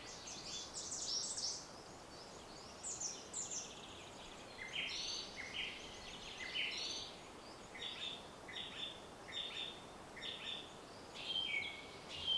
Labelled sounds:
Song Thrush (Turdus philomelos)
- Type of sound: song